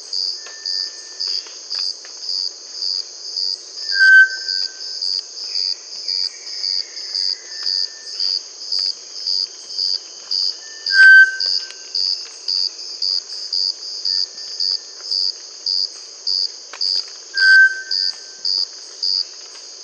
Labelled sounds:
Cinereous Tinamou (Crypturellus cinereus)
- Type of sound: advertising cll